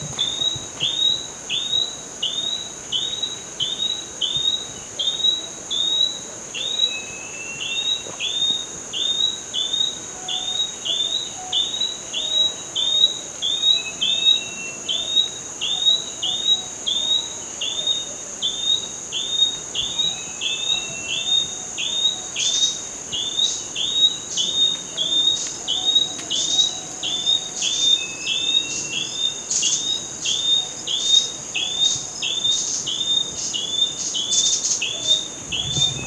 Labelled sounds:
Olive-green Camaroptera (Camaroptera chloronota)
- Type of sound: song
- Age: adult
- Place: Kakamega Forest Reserve, Kenya
- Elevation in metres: 1600
- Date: 2023-06-05 07:00